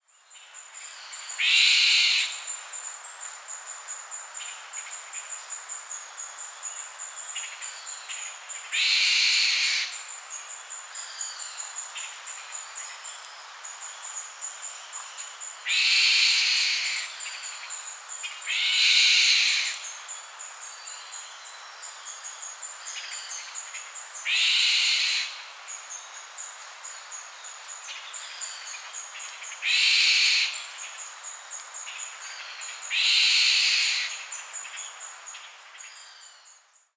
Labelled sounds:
Maroon Oriole (Oriolus traillii)
- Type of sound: call
- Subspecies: traillii
- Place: Gaoligongshan National Nature Reserve, China
- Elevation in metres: 1800
- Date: 2017-12-24 07:30